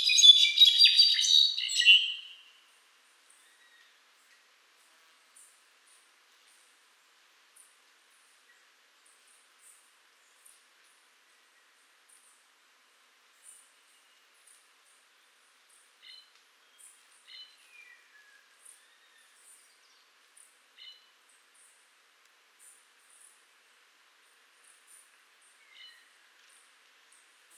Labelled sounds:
Brown-backed Solitaire (Myadestes occidentalis)
- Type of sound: song